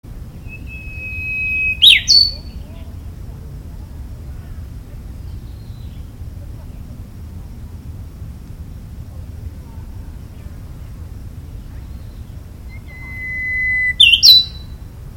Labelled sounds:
Brown-flanked Bush Warbler (Horornis fortipes)
- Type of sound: song
- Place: Hong Kong, China
- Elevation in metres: 200
- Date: 2020-05-03 08:30